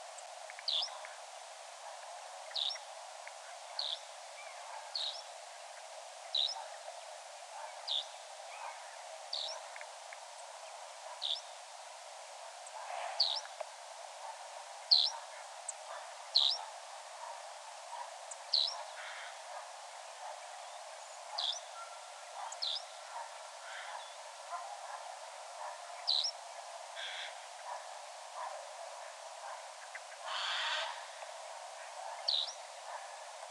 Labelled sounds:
Iberian Grey Shrike (Lanius meridionalis)
- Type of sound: song
- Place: Saint-Christol, Vaucluse, Provence-Alpes-Côte d'Azur, France
- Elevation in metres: 1000
- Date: 2020-11-23 08:30